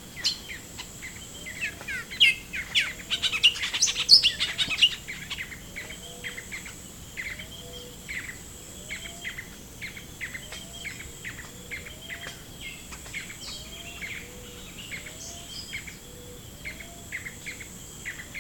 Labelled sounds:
Olivaceous Saltator (Saltator olivascens)